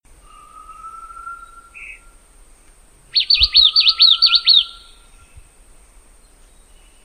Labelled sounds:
Rufous-throated Wren-Babbler (Spelaeornis caudatus)
- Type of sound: song
- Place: Yongkola, Bhutan
- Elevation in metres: 1900
- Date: 2014-04-14 08:00
- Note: One clear song of a bird that sang very near the road